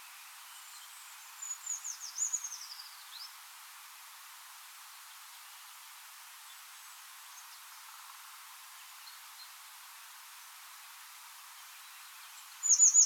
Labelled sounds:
Eurasian Blue Tit (Cyanistes caeruleus)